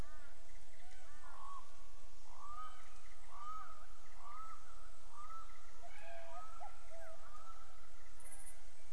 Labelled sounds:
Channel-billed Cuckoo (Scythrops novaehollandiae)
- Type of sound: song
- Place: K10, Kakadu, West Arnhem Shire, Northern Territory, Australia
- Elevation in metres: 40
- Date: 2018-05-01 06:50